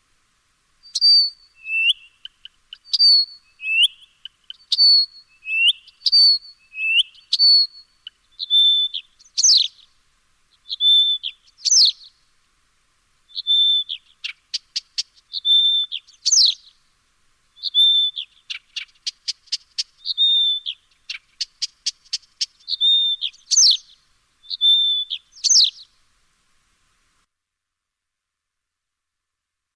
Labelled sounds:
Blyth's Reed Warbler (Acrocephalus dumetorum)
- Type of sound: song